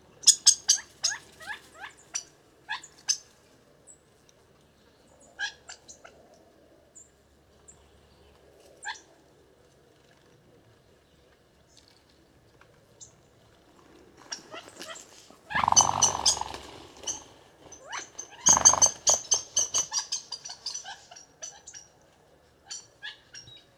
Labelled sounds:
Gambel's Quail (Callipepla gambelii)
- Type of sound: call
- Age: adult
- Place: San Bernardino National Wildlife Refuge, Cochise County, Arizona, United States
- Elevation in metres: 1100
- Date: 2022-09-30 12:35
- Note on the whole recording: covey calling and gradually flushing, good flushing sounds twice after 0:15; interval shortened at 0:45, another flushing from a perch in a hackberry thicket; subspecies here variously nominate, fulvipectus, or ignoscens